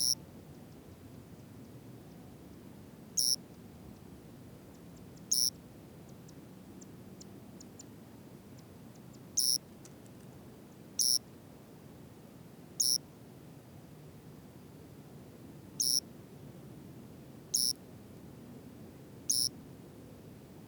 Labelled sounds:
Loggerhead Shrike (Lanius ludovicianus)